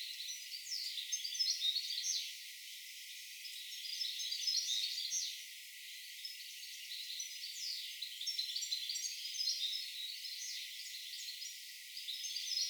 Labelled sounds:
European Goldfinch (Carduelis carduelis)
- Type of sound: song